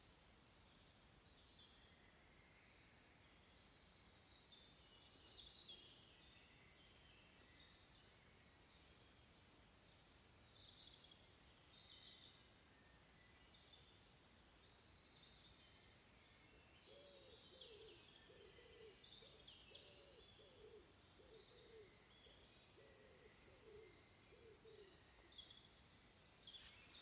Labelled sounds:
Hazel Grouse (Tetrastes bonasia)
- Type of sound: song
- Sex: male
- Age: adult
- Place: Arrondissement de Pontarlier (near Chapelle-des-Bois), Doubs, Bourgogne-Franche-Comté, France
- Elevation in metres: 1200
- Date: 2022-05-22 06:30